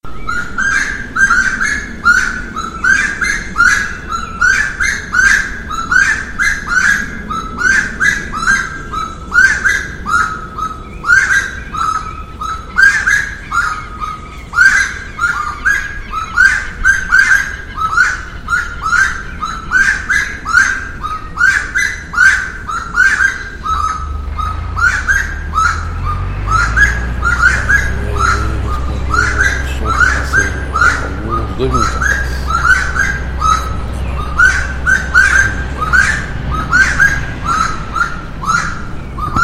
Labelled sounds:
Slaty-breasted Wood Rail (Aramides saracura)
- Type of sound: song
- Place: Botanic Garden of São Paulo, São Paulo State, Brazil
- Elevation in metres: 700
- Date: 2012-09-03